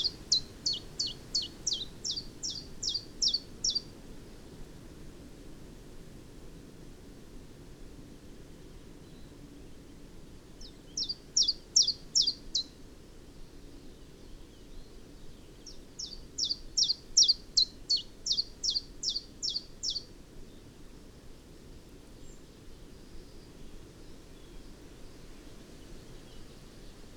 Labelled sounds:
Common Chiffchaff (Phylloscopus collybita)
- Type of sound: song